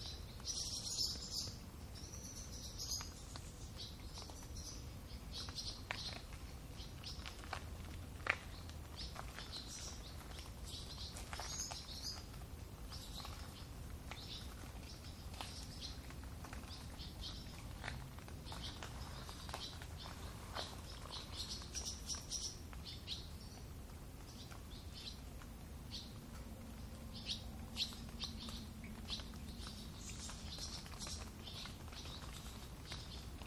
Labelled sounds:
Barn Swallow (Hirundo rustica)